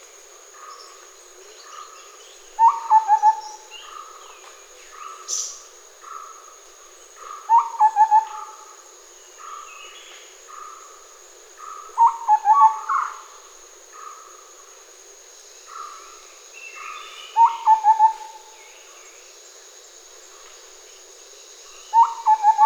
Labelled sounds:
Indian Scimitar Babbler (Pomatorhinus horsfieldii)
- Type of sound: call